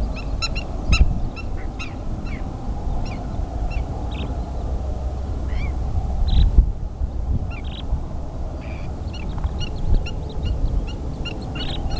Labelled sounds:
Black-winged Stilt (Himantopus himantopus)